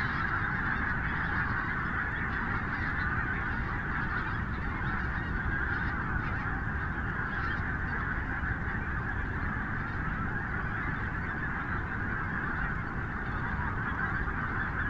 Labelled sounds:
Pink-footed Goose (Anser brachyrhynchus)